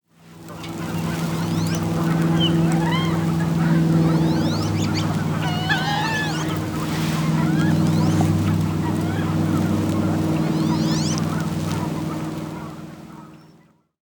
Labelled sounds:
Wood Duck (Aix sponsa)
- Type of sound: call
- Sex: male
- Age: adult
- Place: Pella Crossing, Boulder Cty, Colorado, United States
- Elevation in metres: 1500
- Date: 2022-11-11 16:20
- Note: Natural vocalization from under branches on a small pond